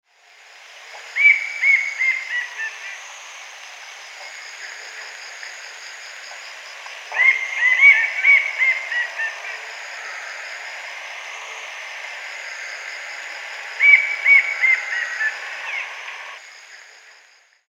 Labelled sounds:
Sombre Kingfisher (Todiramphus funebris)
- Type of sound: call
- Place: Sidangoli, Halmahera, Indonesia
- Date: 1999-09-20